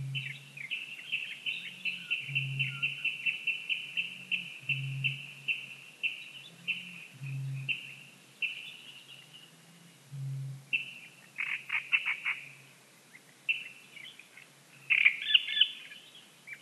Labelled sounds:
Water Rail (Rallus aquaticus)
- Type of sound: song